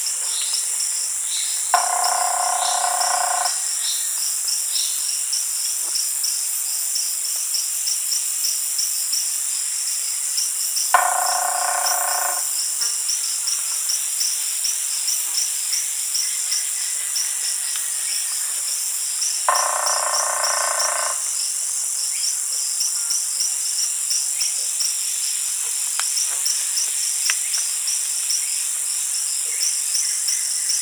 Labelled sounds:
Rufous-headed Woodpecker (Celeus spectabilis)
- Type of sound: drumming